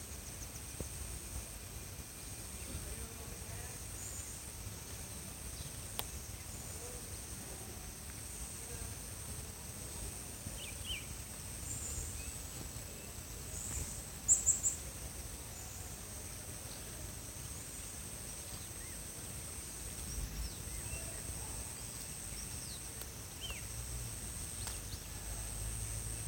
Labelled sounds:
Vernal Hanging Parrot (Loriculus vernalis)
- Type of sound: call, flight call, song
- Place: Vythiry (near Pookode), Wayanad, Kerala, India
- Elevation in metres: 850
- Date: 2019-08-31 17:30